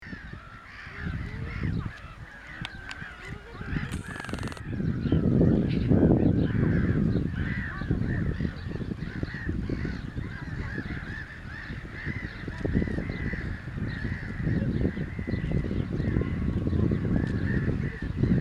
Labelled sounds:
Black-headed Gull (Chroicocephalus ridibundus)
- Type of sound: call
- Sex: female, male
- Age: adult
- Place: Medyn, Pidvolochys'kyi district, Ternopil's'ka oblast, Ukraine
- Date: 2021-04-18 18:09